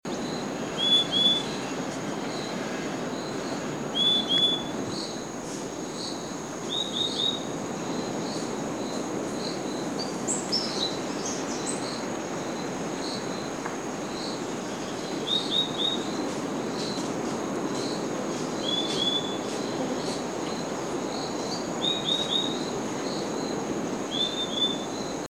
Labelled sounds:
Yellow-crowned Euphonia (Euphonia luteicapilla)
- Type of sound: call
- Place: Dominical, Costa Rica
- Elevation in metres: 5
- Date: 1993-11-27
- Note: Note the difference in speed and pitch between the two and three-note calls (perhaps a sexual difference); score for the two-note call